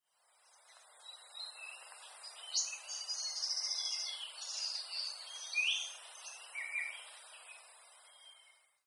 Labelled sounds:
Blue Nuthatch (Sitta azurea)
- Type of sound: call
- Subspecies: expectata
- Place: Fraser's Hill, Pahang, Malaysia
- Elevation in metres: 1300
- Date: 2023-02-15 09:00